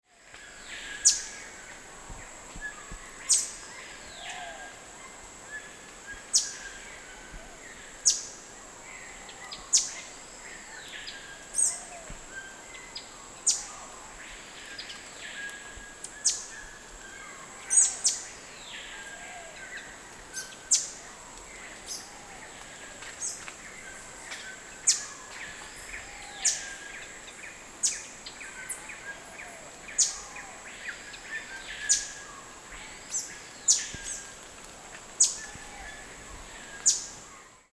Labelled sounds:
Green Honeycreeper (Chlorophanes spiza)
- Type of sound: call
- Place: Canopy Walkway, Iwokrama Reserve, Guyana
- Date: 2010-11-16